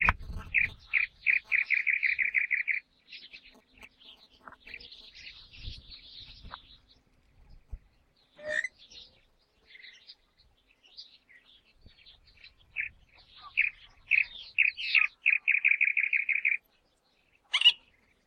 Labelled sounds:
Little Rush Warbler (Bradypterus baboecala)
- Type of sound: song
- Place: Klerksdorp, Southern DC, North West, South Africa
- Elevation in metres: 1500
- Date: 2016-11-12 07:30
- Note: Large wetland in middle of extensive maize fields. Strong fountain feeding marshland